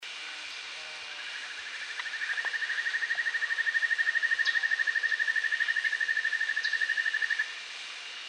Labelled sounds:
White-necked Puffbird (Notharchus hyperrhynchus)
- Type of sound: song
- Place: Parque Estadual Chandless, Santa Rosa do Purus, Acre, Brazil
- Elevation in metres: 260
- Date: 2008-08-03 9:07
- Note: DCB 623-2f